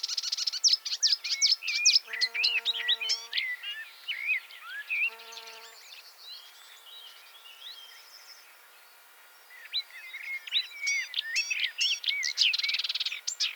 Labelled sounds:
Marsh Warbler (Acrocephalus palustris)